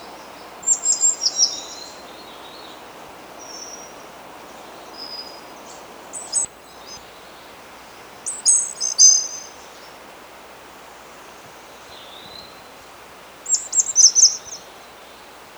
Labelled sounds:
Snowy-browed Flycatcher (Ficedula hyperythra)
- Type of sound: song
- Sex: male
- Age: adult
- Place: Zigkizur camp, lower Apsuwa valley, Sankhuwasabha (near Yaphu), Koshi, Eastern Development Region, Nepal
- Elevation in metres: 2300
- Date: 1990-04-01 09:00